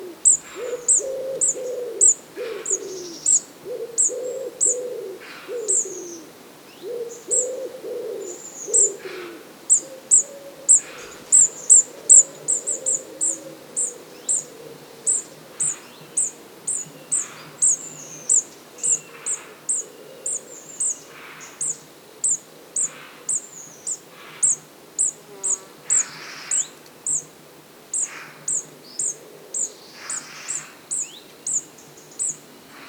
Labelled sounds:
Common Firecrest (Regulus ignicapilla)
- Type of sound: call
- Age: juvenile
- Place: Le Girouard, Vendée, Pays de la Loire, France
- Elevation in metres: 50
- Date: 2011-08-18 09:30
- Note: Flying juveniles